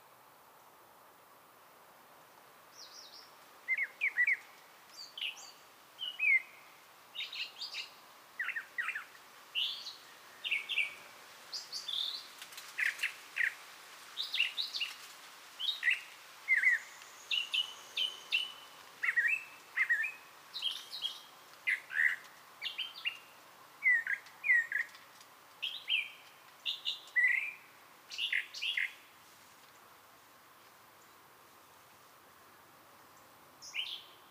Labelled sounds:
Brown Thrasher (Toxostoma rufum)
- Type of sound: song